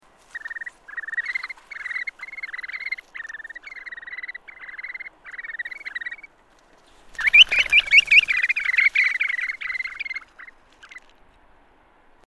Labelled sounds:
White-bellied Seedsnipe (Attagis malouinus)
- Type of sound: call
- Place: Garibaldi Pass, Tierra del Fuego, Argentina
- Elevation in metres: 640
- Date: 2011-11-01 14:00
- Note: calls from a pair of birds, at first on the ground as they were scampering away from me and then in flight as they flushed a short distance